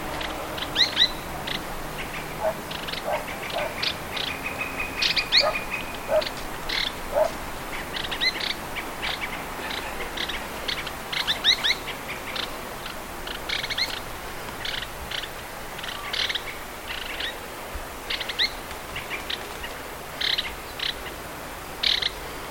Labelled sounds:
Azara's Spinetail (Synallaxis azarae)
- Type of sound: song
- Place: Abra El Gavilan, Cajamarca, Peru
- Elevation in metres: 3100
- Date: 2014-05-15 11:30